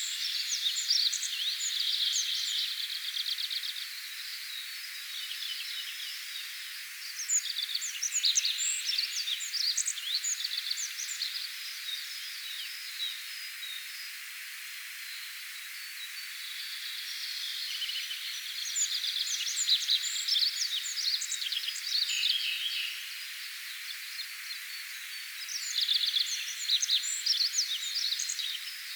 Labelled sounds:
Olive-backed Pipit (Anthus hodgsoni)
- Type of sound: song